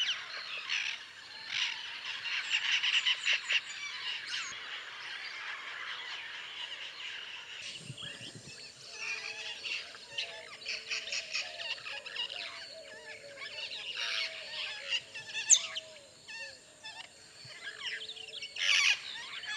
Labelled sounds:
White-fronted Amazon (Amazona albifrons)
- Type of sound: call